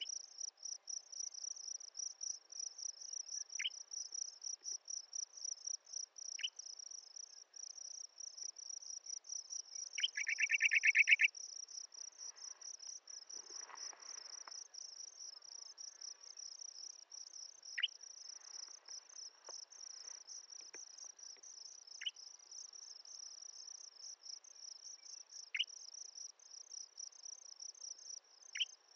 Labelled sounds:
Western Meadowlark (Sturnella neglecta)
- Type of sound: call